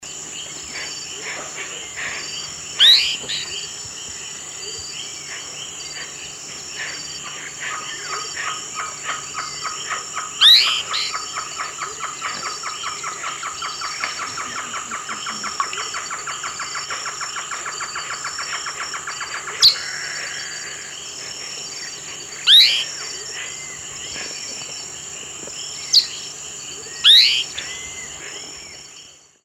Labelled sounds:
Lesser Kiskadee (Philohydor lictor)
- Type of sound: song
- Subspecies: lictor
- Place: Orellana: Laguna Añangu ('Napo Wildlife Center'), s-bank Río Napo, Ecuador
- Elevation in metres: 230
- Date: 1996-01-27 06:15